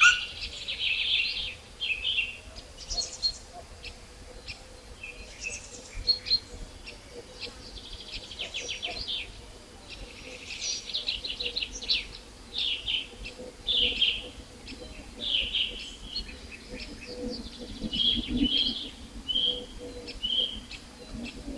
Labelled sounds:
Black Woodpecker (Dryocopus martius)
- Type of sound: song